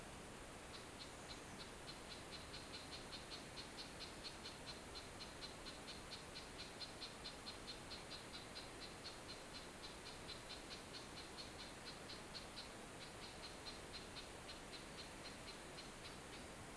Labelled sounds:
Red-backed Shrike (Lanius collurio)
- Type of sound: alarm call
- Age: adult
- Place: Dubrava, Brescki rajon, Brest Region, Belarus
- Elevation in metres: 160
- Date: 2021-07-16 07:29
- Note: Is this a thrush - alarm call?